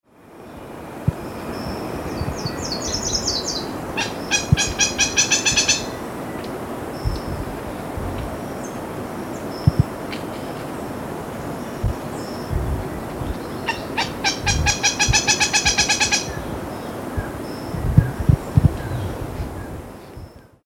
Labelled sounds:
Lineated Foliage-gleaner (Syndactyla subalaris)
- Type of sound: song
- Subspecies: subalaris
- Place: Carchi: Chilma, Ecuador
- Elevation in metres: 2055
- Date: 2002-04-29 07:45